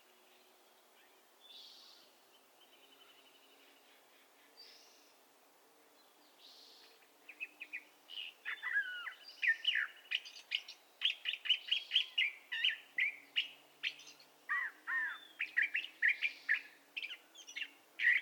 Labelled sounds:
California Thrasher (Toxostoma redivivum)
- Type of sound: song